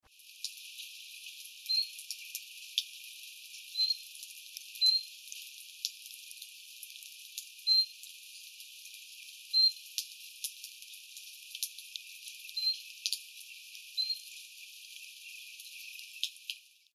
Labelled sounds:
Common Chiffchaff (Phylloscopus collybita)
- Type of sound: call
- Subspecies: tristis
- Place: Arles, France
- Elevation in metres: 0
- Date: 2014-02-01 17:00